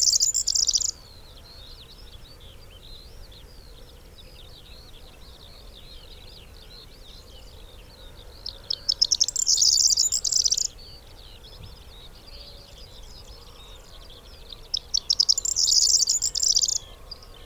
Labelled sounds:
Corn Bunting (Emberiza calandra)
- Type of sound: song